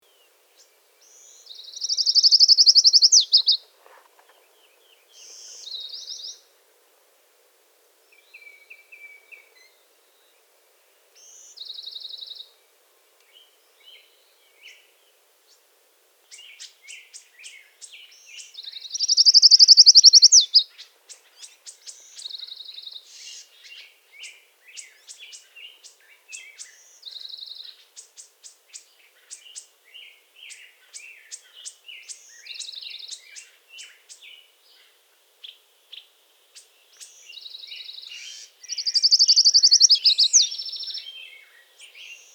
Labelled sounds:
Colima Warbler (Leiothlypis crissalis)
- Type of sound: song
- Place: Boot Springs, Big Bend National Park, Brewster Co., Texas, United States
- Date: 2009-05-18 10:00